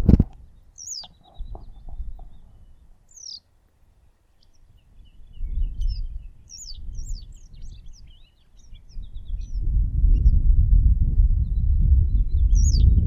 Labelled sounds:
Western Yellow Wagtail (Motacilla flava)